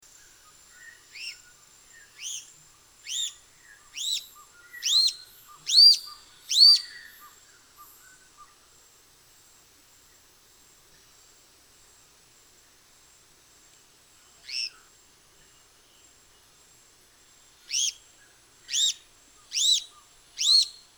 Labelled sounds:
Orange-eyed Flatbill (Tolmomyias traylori)
- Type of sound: song
- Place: Yasuní Research Station, Parque Nacional Yasuní, Orellana, Ecuador
- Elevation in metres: 250
- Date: 2011-01-09 14:30